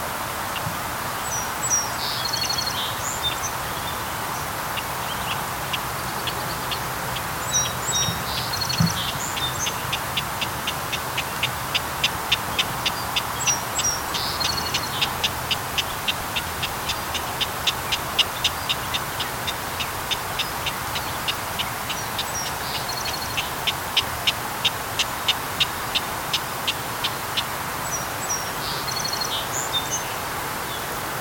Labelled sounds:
Clapper Rail (Rallus crepitans)
- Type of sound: call
- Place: Matawan, Middlesex County, New Jersey, United States
- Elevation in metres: 10
- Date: 2020-05-22 10:00
- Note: Cheesequake State Park